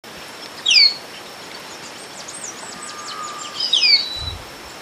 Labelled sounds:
Sooty-fronted Spinetail (Synallaxis frontalis)
- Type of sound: alarm call
- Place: Porto Franco, Maranhão Ecopousada Brasil, Brazil
- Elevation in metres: 280
- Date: 2018-07-16 8:21